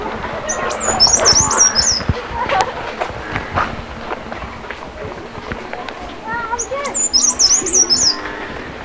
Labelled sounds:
Grey-hooded Warbler (Phylloscopus xanthoschistos)
- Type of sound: Song
- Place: Khare Village, Nepal
- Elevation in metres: 1850
- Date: 1999-03-14